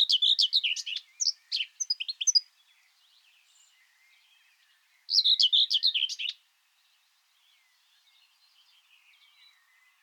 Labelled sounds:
Common Whitethroat (Curruca communis)
- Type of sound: song